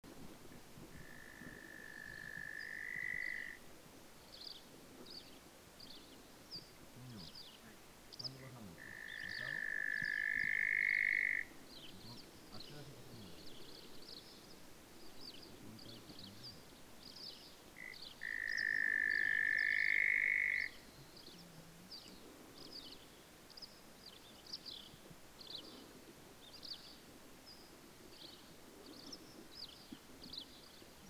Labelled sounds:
Stripe-headed Antpitta (Grallaria andicolus)
- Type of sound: song?
- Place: Santa Barbara, Sector San Martin, PN Yanachaga-Chemillen, Pasco, Peru
- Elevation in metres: 3500
- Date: 2010-08-21 5:41
- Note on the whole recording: not seen. Recorded on a CORBIDI expedition